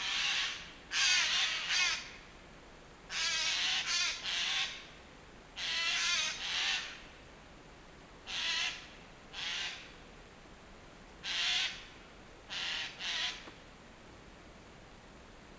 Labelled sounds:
Eurasian Jay (Garrulus glandarius)
- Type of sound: alarm call